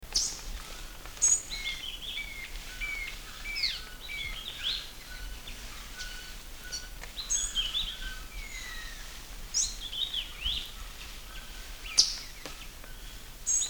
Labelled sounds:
Dusky-capped Greenlet (Pachysylvia hypoxantha)
- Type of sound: song
- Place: Cristalino Jungle Lodge, MT, Brazil
- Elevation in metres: 240
- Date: 2004-06-12
- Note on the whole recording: Previously published on AVoCet as AV10094. Certainty: 100%. ID determined by: not specifically indicated; recordist normally sees birds recorded and indicates if any question; matches XC cuts. GPS: Google Earth. could include calls